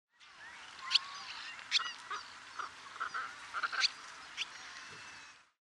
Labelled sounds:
Barn Swallow (Hirundo rustica)
- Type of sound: flight call
- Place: Lake Awassa, Ethiopia
- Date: 2015-12-16 18:00